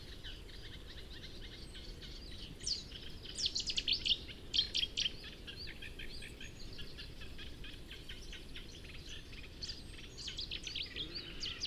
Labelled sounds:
Cetti's Warbler (Cettia cetti)
- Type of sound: song
- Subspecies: cetti
- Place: Mendip District, (near Westhay), Somerset, England, United Kingdom
- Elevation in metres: 0
- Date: 2019-04-28 05:22